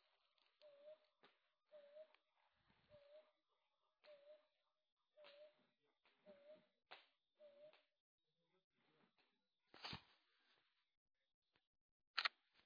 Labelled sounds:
Brown Hawk-Owl (Ninox scutulata)
- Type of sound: call